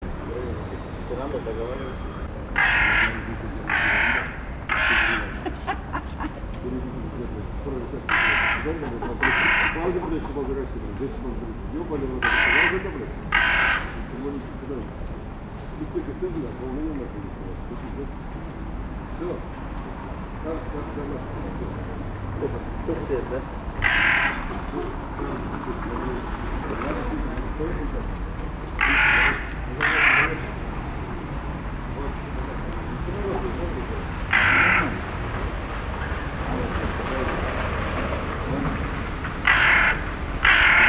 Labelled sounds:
Hooded Crow (Corvus cornix)
- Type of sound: alarm call
- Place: Cheboksary, gorod Cheboksary, Chuvashia, Russian Federation
- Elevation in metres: 150
- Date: 2014-01-14 10:00